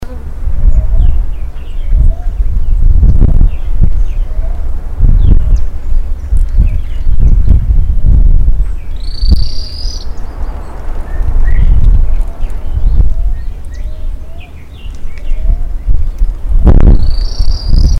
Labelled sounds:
Slender-billed Inezia (Inezia tenuirostris)
- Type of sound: song
- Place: Cabo de la Vela (Guajira), Colombia
- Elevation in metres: 0
- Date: 2005-07-25